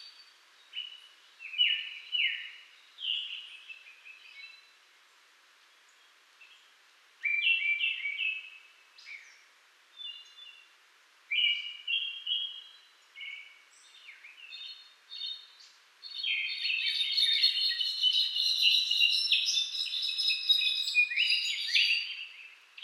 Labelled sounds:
Black Thrush (Turdus infuscatus)
- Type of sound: song